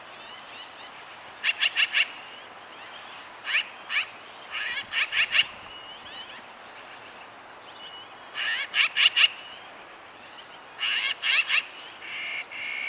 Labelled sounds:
Black-billed Magpie (Pica hudsonia)
- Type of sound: begging call, call
- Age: adult, juvenile
- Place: Okanagan-Similkameen G (near Hedley), Okanagan-Similkameen, British Columbia, Canada
- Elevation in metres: 550
- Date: 2022-07-16 08:30
- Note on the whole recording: family with begging juv Clark's Nutcraker audible at 12', 51', 1.02', 1.18', 1.31'